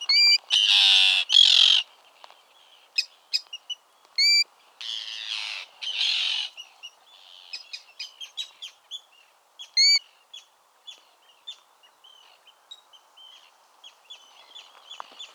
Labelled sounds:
European Golden Plover (Pluvialis apricaria)
- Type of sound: alarm call, call, flight call
- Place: Reykhólar, Westfjords Region, Iceland
- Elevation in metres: 10
- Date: 2018-07-18 23:00